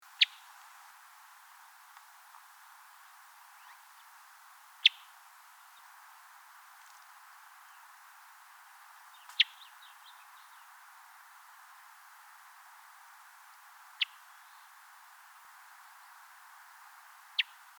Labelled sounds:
Hepatic Tanager (Piranga hepatica)
- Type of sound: call
- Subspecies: dextra
- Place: Guadalupe Mountains National Park, Culberson Co., Texas, United States
- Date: 2009-05-15 10:30